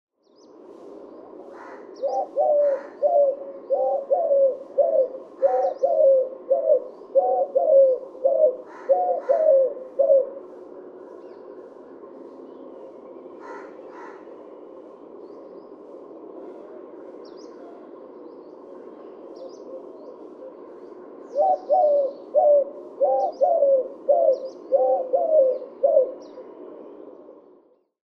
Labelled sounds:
Eurasian Collared Dove (Streptopelia decaocto)
- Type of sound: song
- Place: Jodhpur, Jodhpur, Rajasthan, India
- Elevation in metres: 220
- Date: 2019-02-24 07:30